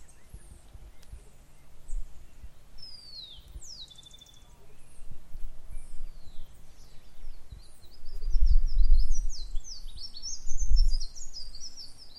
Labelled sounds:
Golden-fronted Whitestart (Myioborus ornatus)
- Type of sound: song
- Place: Santa Rosa de Osos, Antioquia, Colombia
- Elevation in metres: 2700
- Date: 2016-04-13 07:30
- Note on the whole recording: First part of the recording a juvenile of zonotrichia capensis was singing. A single individual was foraging at understory of forest edge. It was part of a mixed species flock composed by Margarornis squamiger, Atlapetes latinuchus, Pyrrhomyias cinnamomeus and Synallaxis azarae. Adult, with plumage in a good condition. Recording distance was 6 meters